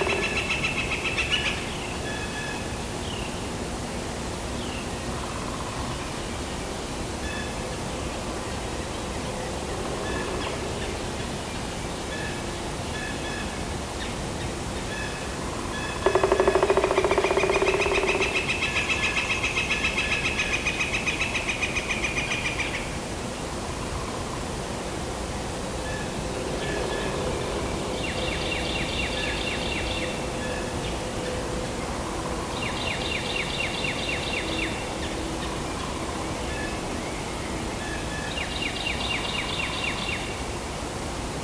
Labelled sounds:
Pileated Woodpecker (Dryocopus pileatus)